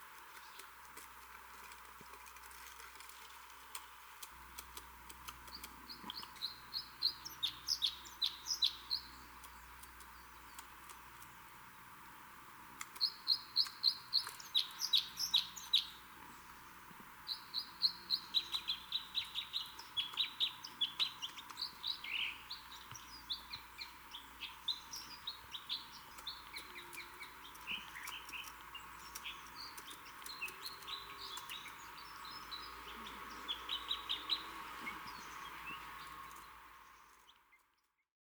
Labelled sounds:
Red Crossbill (Loxia curvirostra)